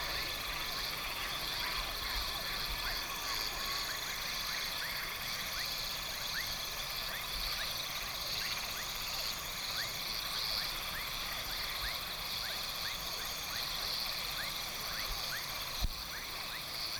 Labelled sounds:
Giant Snipe (Gallinago undulata)
- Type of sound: song